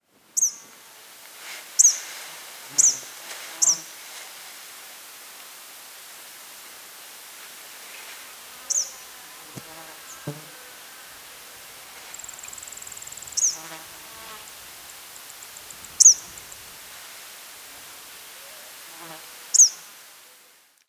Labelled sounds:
Eastern Kingbird (Tyrannus tyrannus)
- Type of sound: flight call
- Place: Sherburne NWR, Sherburne, Minnesota, United States
- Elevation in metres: 300
- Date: 2018-07-29 13:19